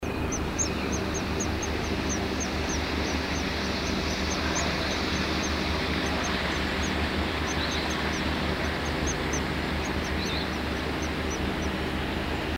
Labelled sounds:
Cook's Swift (Apus cooki)
- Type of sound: call
- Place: Titop Island, Cat Hai District, Hai Phong, Vietnam
- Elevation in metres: 10
- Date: 2013-04-28 06:30
- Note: Recorded from our boat in Ha Long Bay. There were quite a few of these swifts flying about and I managed to get photo's from one of the islands where a temple on top allowed you to climb up. I IDed them as Fork-tailed Swifts from the Birds of Asia which doesn't have the latest splits so wasn't sure of where the ranges are. It does seem that fits into the range for Cook's, was near limestone caves where they nest and has the right characteristics of the species. Only House swift are similar and in the same region but they have a more squared tail and wider rump band and white throat. Any comments welcome